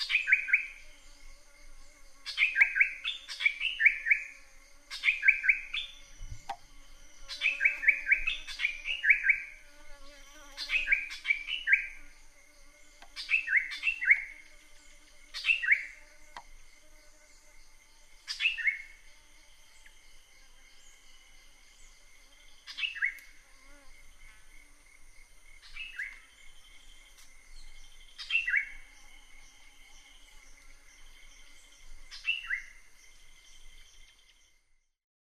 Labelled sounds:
Shining Drongo (Dicrurus atripennis)
- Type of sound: song